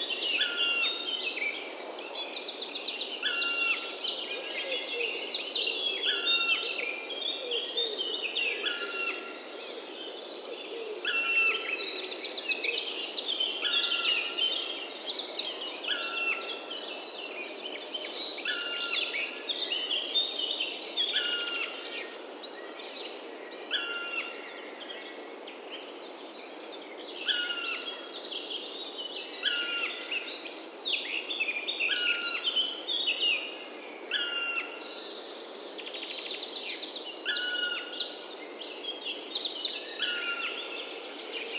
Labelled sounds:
Black Woodpecker (Dryocopus martius)
- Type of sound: call